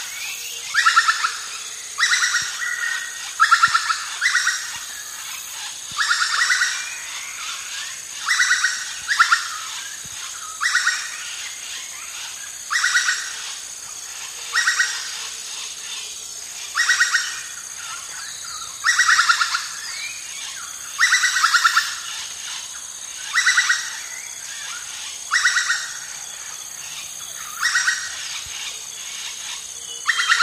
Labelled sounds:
Great Slaty Woodpecker (Mulleripicus pulverulentus)
- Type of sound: song
- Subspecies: harterti
- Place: Johor (near Mersing), Johor, Malaysia
- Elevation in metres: 0
- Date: 2017-08-18 08:00